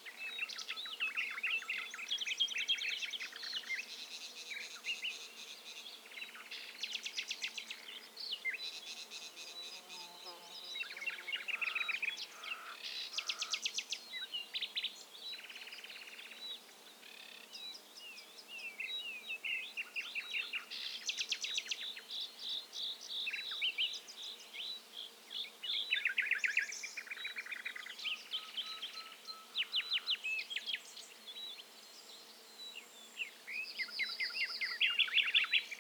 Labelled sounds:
Common Nightingale (Luscinia megarhynchos)
- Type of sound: song